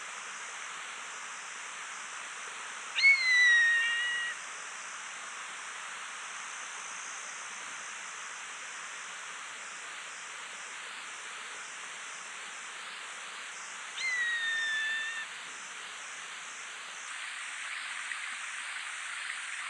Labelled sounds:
Savanna Hawk (Buteogallus meridionalis)
- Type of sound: call